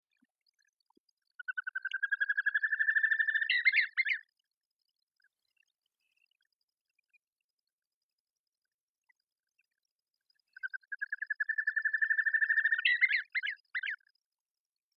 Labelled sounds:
Greyish Mourner (Rhytipterna simplex)
- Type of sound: song
- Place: Floresta Ombrófila de Transição, Mata da Água Fria, Guaraí, Tocantins, Brazil
- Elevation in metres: 280
- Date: 2014-03-11 07:30